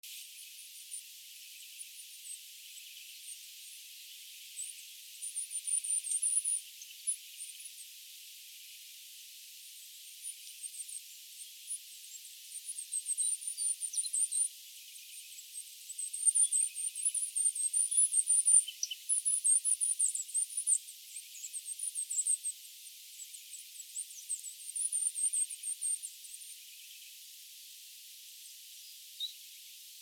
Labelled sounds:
Willow Tit (Poecile montanus)
- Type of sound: alarm call
- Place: augsburg-siebentischwald-ehem. behringer hof, Germany
- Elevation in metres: 500
- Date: 2017-03-27 13:30
- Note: "alarm of {young?} male-[very high pitched]" -- in mixed forest -sound was trapped ..habi: behWESatMOOS-SITTA1